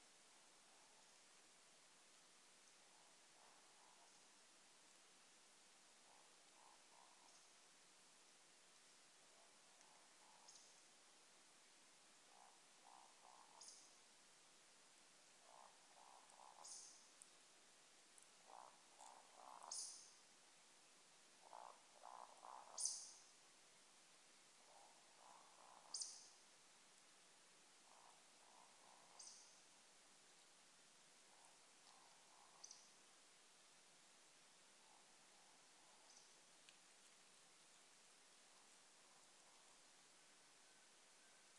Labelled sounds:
Eurasian Woodcock (Scolopax rusticola)
- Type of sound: flight call, song
- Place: Stolowe Mts. NP, Kudowa-Zdrój, kłodzki, Województwo dolnośląskie, Poland
- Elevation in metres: 750
- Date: 2022-06-23 03:20